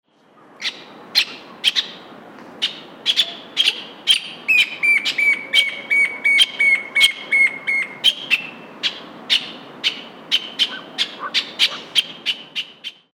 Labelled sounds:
Pacific Hornero (Furnarius cinnamomeus)
- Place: La Victoria (near Simoras), Macara, Loja, Ecuador
- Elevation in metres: 550
- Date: 2021-10-22 07:00